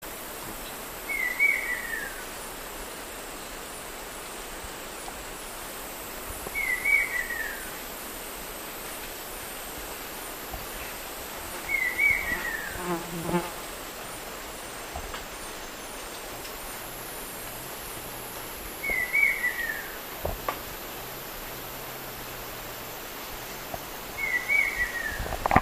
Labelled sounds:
Slate-colored Grosbeak (Saltator grossus)
- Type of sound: song
- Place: Pitalito-Mocoa road, km 51 trail, Santa Rosa, Cauca, Colombia
- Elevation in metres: 1200
- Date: 2016-01-19 10:30